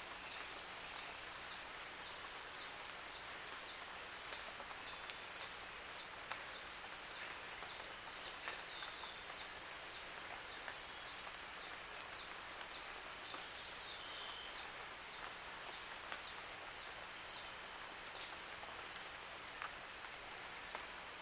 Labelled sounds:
Long-billed Hermit (Phaethornis longirostris)